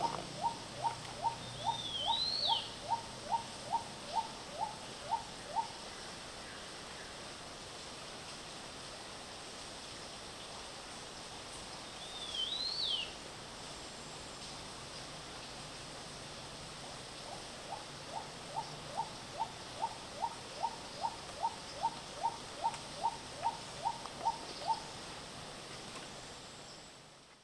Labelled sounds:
Little Cuckoo-Dove (Macropygia ruficeps)
- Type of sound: song
- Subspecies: nana
- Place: Mount Kinabalu, Bukit Ular trail, Sabah, Borneo, Malaysia
- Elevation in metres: 1900
- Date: 2010-08-01 07:50